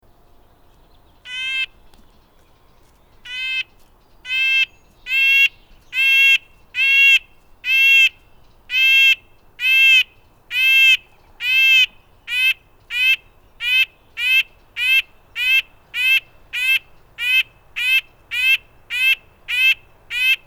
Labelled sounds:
Red-breasted Nuthatch (Sitta canadensis)
- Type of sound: song?
- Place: Samish Island, Skagit Co., Washington, United States
- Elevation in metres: 20
- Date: 2011-04-22 07:20
- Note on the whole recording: from a dull plumaged bird singing from an exposed perch